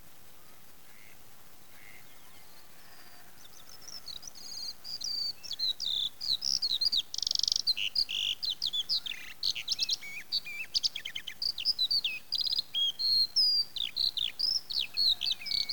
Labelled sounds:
Eurasian Skylark (Alauda arvensis)
- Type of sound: dawn song
- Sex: male
- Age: adult
- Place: Tacumshin Lake (East End), County Wexford, Ireland
- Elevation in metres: 0
- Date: 2024-04-21 07:00